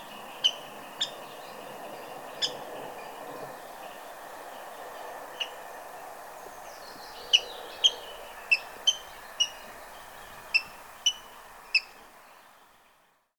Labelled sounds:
Water Rail (Rallus aquaticus)
- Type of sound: call